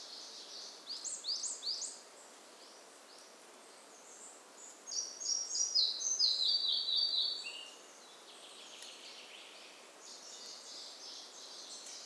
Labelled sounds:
Red-breasted Flycatcher (Ficedula parva)
- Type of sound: song